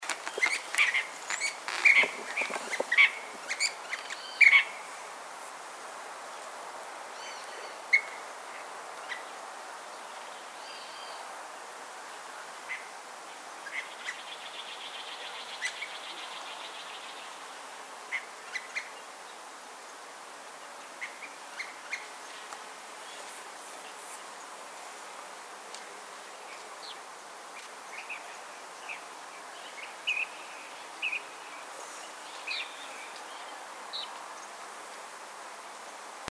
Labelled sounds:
Ash-throated Flycatcher (Myiarchus cinerascens)
- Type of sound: call
- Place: Oaxaca, El Yagul Ruins, Mexico
- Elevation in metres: 1700
- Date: 2016-01-18 10:00
- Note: Natural vocalizations from a bird in arid deciduous thorn scrub, perched first on a dead columnar cactus, then flew back into denser scrub. Interacting with the M. nuttingi which is also audible in the cut